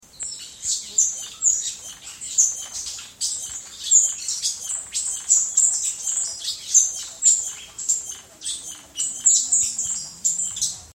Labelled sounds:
Long-tailed Sabrewing (Pampa excellens)
- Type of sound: song
- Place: Catemaco, Veracruz, Mexico
- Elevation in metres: 420
- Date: 2017-04-14 14:05
- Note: Same bird as XC411903